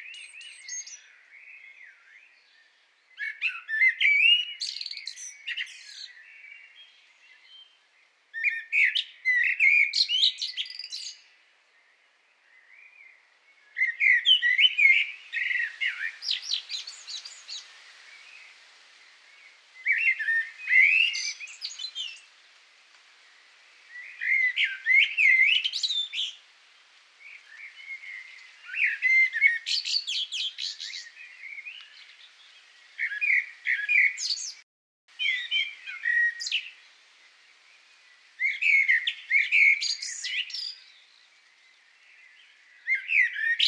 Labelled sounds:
Common Blackbird (Turdus merula)
- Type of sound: song